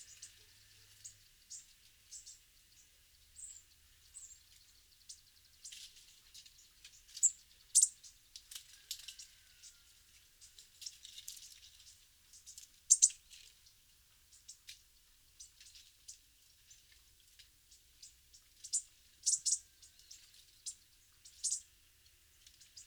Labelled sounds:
American Bushtit (Psaltriparus minimus)
- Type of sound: call